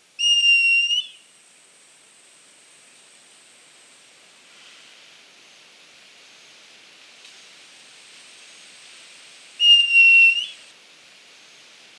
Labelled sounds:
Brown-winged Schiffornis (Schiffornis turdina)
- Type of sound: begging call